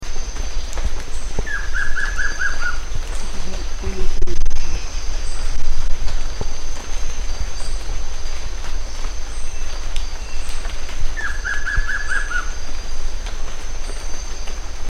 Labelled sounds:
Collared Trogon (Trogon collaris)
- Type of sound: alternative song
- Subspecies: virginalis
- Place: Rio Silanche, Pedro Vicente Maldonado, Pichincha, Ecuador
- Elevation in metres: 400
- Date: 2008-08-21 7:00